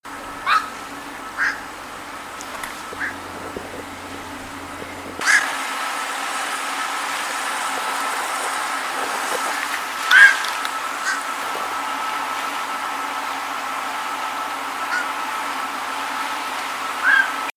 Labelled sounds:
Black-crowned Night Heron (Nycticorax nycticorax)
- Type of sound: flight call
- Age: juvenile
- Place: Djibouti Anchorage, Djibouti
- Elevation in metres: -10
- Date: 2018-11-10 06:00